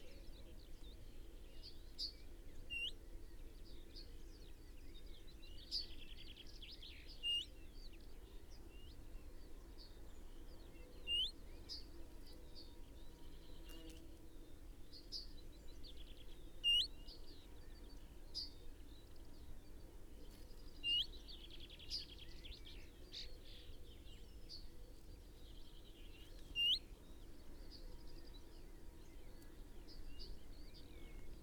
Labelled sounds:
Willow Warbler (Phylloscopus trochilus)
- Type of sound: call
- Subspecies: trochilus
- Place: Ryedale District, (near Helperthorpe), North Yorkshire, England, United Kingdom
- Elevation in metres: 80
- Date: 2019-06-02 06:22
- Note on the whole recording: Willow warbler call ... not filtered ... parabolic ... background noise ... recorded close to nest site